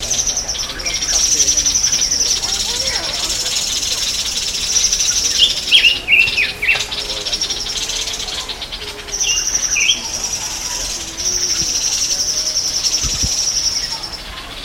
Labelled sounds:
Blue-winged Minla (Actinodura cyanouroptera)
- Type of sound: alarm call
- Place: Hong Kong, China
- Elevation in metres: 200
- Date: 2021-03-14 13:00